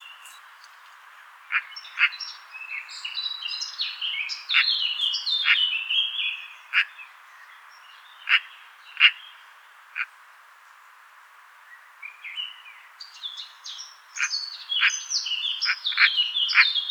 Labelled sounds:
European Roller (Coracias garrulus)
- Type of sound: call
- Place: Castiglione della Pescaia, fiumara, Italy
- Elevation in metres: 0
- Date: 2013-05-26 06:30
- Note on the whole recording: Bird(s) perched in a thick pinewood